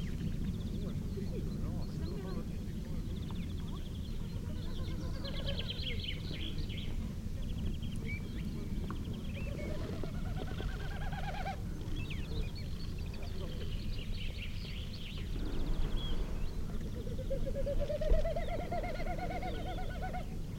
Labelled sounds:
Wilson's Snipe (Gallinago delicata)
- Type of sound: song